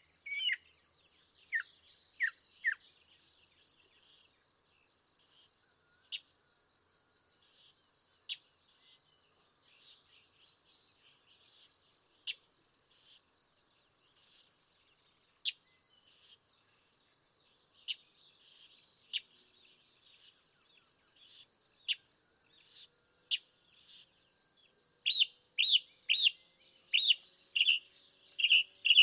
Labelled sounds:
Northern Mockingbird (Mimus polyglottos)